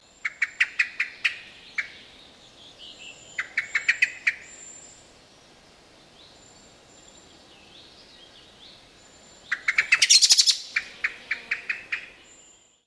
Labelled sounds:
Common Blackbird (Turdus merula)
- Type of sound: alarm call
- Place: Hämeenlahti, Jyväskylä, Central Finland, Finland
- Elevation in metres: 80
- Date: 2009-05-10 07:00